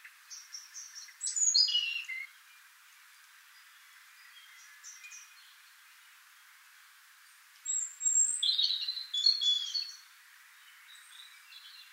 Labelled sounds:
European Robin (Erithacus rubecula)
- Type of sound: song